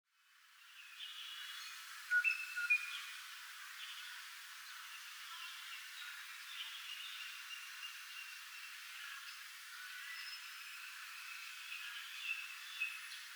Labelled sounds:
Grey Treepie (Dendrocitta formosae)
- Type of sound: call, song
- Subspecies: sinica
- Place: Tianlin Community, Shanghai, China
- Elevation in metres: 10
- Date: 2020-05-25 09:00
- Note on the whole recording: Zoom H1n 01:20 song started